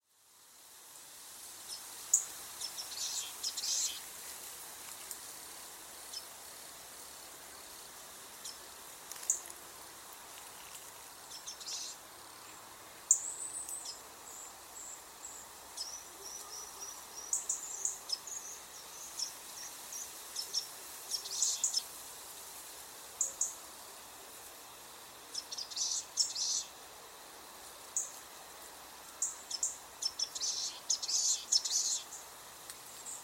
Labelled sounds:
Common Waxbill (Estrilda astrild)
- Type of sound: call
- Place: Margem do Rio Minho, Vila Nova de Cerveira, Viana do Castelo, Portugal
- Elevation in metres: 0
- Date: 2020-08-22 18:01